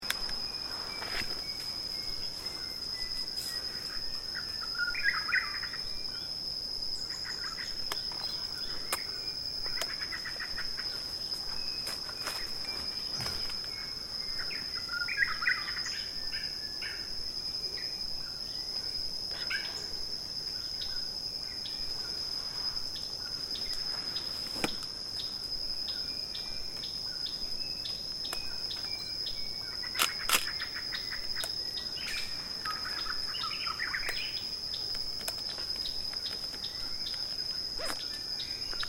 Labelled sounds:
Yellow Longbill (Macrosphenus flavicans)
- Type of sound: song
- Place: Mbam et Djerem National Park, WCS research station for Chimpanzee studies, main camp, Cameroon
- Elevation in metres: 750
- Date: 2019-03-04 09:00
- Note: Second cut of the males on XC498533